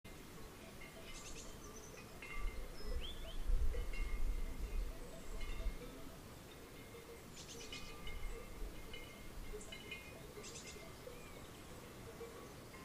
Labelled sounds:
Eurasian Blue Tit (Cyanistes caeruleus)
- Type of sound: call
- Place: castillo de las guardas, sevilla, andalucía, Spain
- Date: 2014-10-03